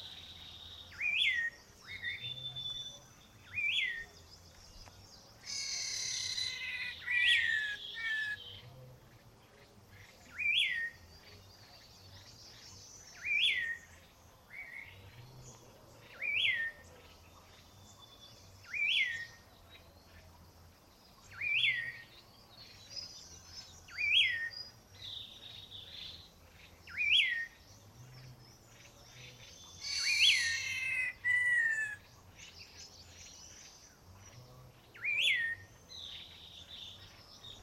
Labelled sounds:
Grey-sided Laughingthrush (Pterorhinus caerulatus)